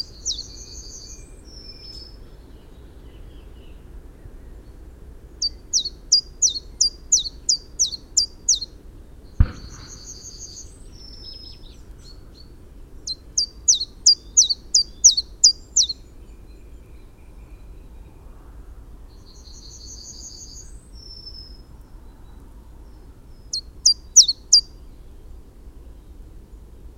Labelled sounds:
Common Chiffchaff (Phylloscopus collybita)
- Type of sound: song